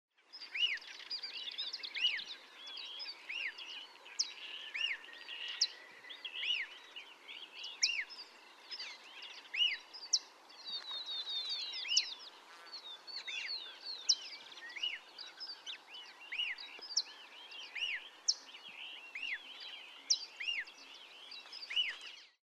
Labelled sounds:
Chilean Elaenia (Elaenia chilensis)